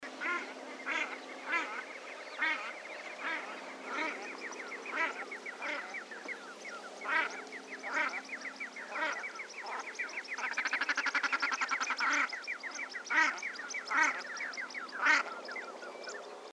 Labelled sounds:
Common Shelduck (Tadorna tadorna)
- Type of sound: call
- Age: adult
- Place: Teal Hide, Cley Marshes NWT Reserve, Norfolk, England, United Kingdom
- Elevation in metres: 0
- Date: 2021-07-22 11:59
- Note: Group of three